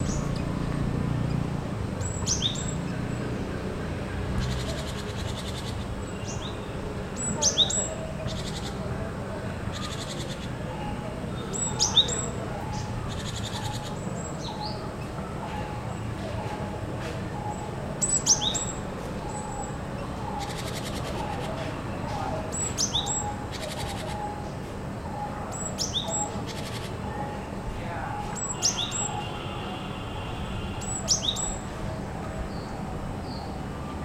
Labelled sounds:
Cinereous Tit (Parus cinereus)
- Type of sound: alarm call, song
- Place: Dehradun, Dehradun, Uttarakhand, India
- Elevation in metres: 600
- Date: 2019-04-13 18:00